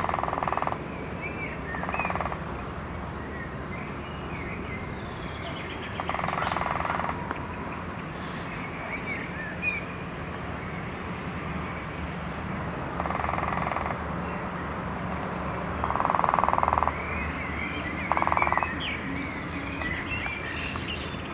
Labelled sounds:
Lesser Spotted Woodpecker (Dryobates minor)
- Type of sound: drumming